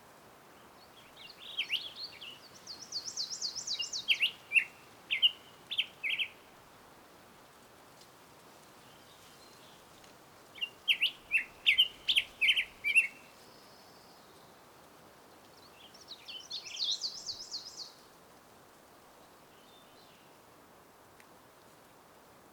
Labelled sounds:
Black-headed Grosbeak (Pheucticus melanocephalus)
- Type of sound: song